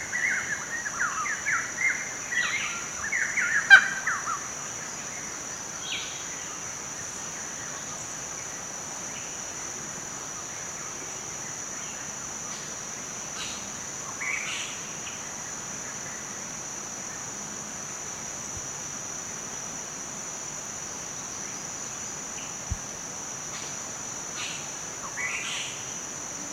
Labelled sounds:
Papuan Eagle (Harpyopsis novaeguineae)
- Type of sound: call